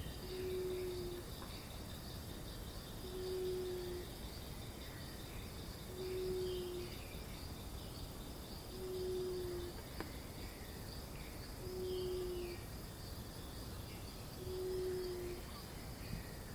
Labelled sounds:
Ruddy Quail-Dove (Geotrygon montana)
- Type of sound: song